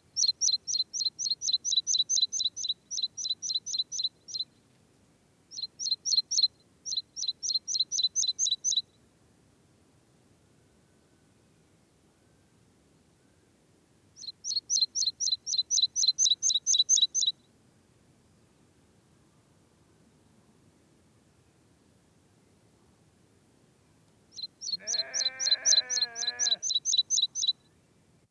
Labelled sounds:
Meadow Pipit (Anthus pratensis)
- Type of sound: song